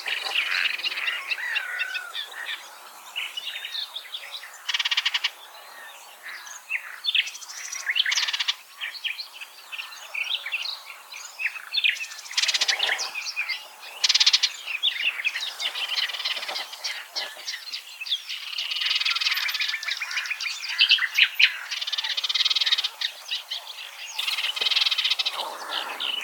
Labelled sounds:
Melodious Warbler (Hippolais polyglotta)